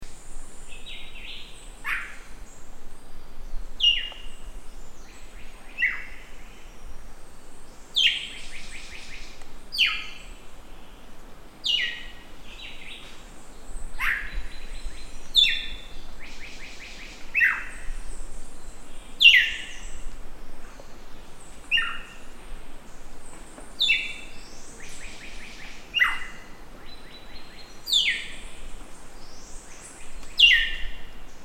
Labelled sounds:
Pearly-eyed Thrasher (Margarops fuscatus)
- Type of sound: song
- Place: Rio Abajo State Forest, Puerto Rico
- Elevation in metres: 340
- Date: 2014-03-04 09:45
- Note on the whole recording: Same individual and recording session as XC173416 and XC173420. Extended cut of primary song. Habitat is humid montane forest 25-30m high